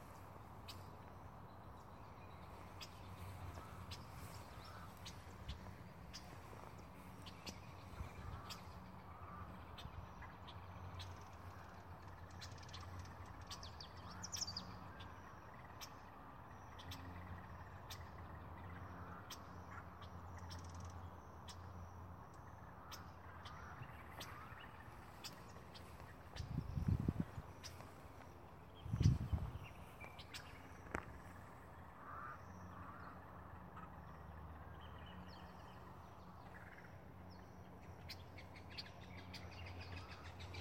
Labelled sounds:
Holub's Golden Weaver (Ploceus xanthops)
- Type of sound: call